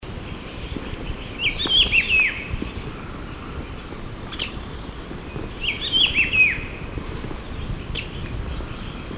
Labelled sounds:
Rufous-browed Peppershrike (Cyclarhis gujanensis)
- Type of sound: song
- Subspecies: virenticeps
- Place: Manabí: Río Ayampe, Ecuador
- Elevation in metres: 50
- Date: 1991-12-31 07:35